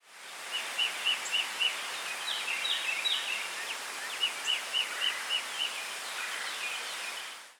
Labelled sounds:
Tufted Titmouse (Baeolophus bicolor)
- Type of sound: song
- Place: Saint Augustine Beach, St. Johns County, Florida, United States
- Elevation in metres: 2
- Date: 2016-04-25 06:48